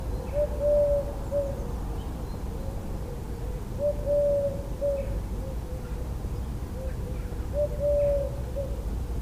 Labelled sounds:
Eurasian Collared Dove (Streptopelia decaocto)
- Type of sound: call
- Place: Roosendaal, Roosendaal, Noord-Brabant, Netherlands
- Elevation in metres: 10
- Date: 2020-09-02 07:48